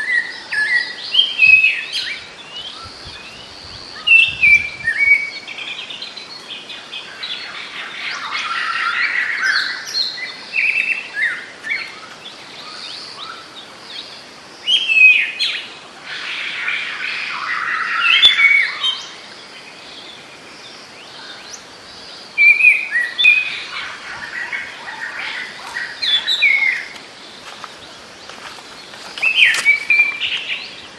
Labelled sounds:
Tickell's Thrush (Turdus unicolor)
- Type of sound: song